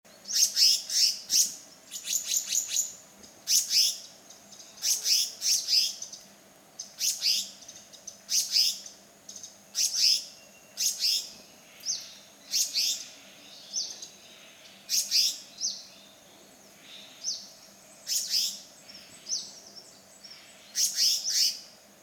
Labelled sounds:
Black-naped Monarch (Hypothymis azurea)
- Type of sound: call
- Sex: male
- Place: North Goa, Goa, India
- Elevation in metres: 170
- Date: 2017-01-26 15:30